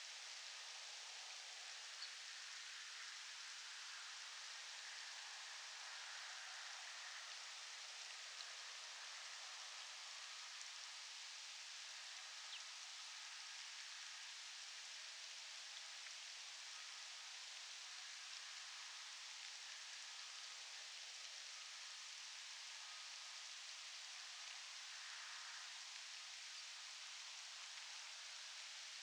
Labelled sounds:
Ortolan Bunting (Emberiza hortulana)
- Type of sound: nocturnal flight call
- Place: Augan, Morbihan, Bretagne, France
- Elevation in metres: 90
- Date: 2020-08-24 05:30